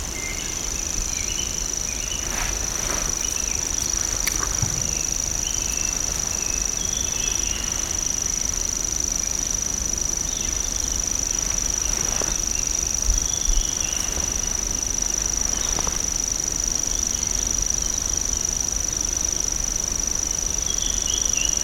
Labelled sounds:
Common Grasshopper Warbler (Locustella naevia)
- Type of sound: song
- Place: Galtström, Sundsvall, Västernorrlands län, Sweden
- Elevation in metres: 20
- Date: 2019-06-24 23:00